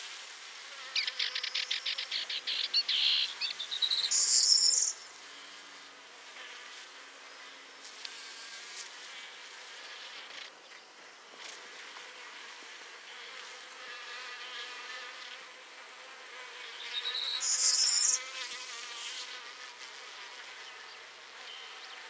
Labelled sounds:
Dartford Warbler (Curruca undata)